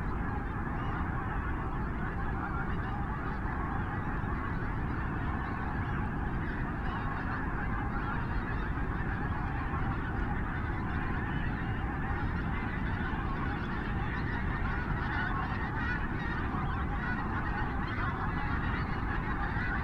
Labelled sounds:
Pink-footed Goose (Anser brachyrhynchus)